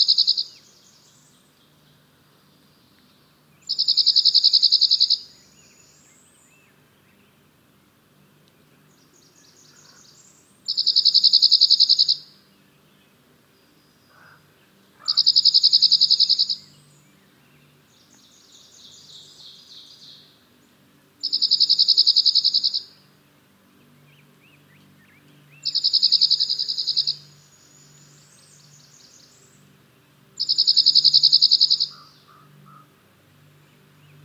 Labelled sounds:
Dark-eyed Junco (Junco hyemalis)
- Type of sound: song